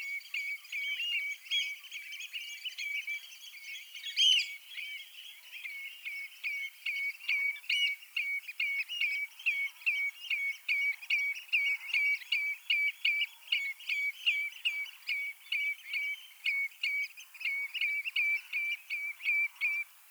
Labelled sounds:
Common Redshank (Tringa totanus)